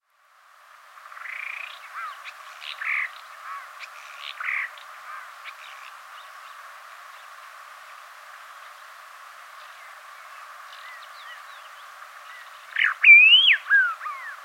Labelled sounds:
Black-crowned Tchagra (Tchagra senegalus)
- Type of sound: song
- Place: Oued Massa, Morocco
- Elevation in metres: 20
- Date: 2013-03-12 9:45